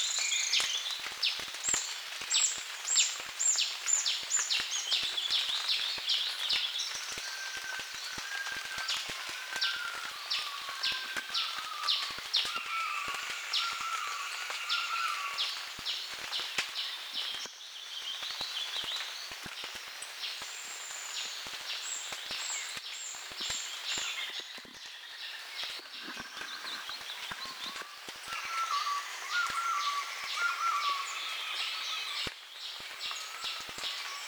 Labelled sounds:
Spotted Barbtail (Premnoplex brunnescens)
- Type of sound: song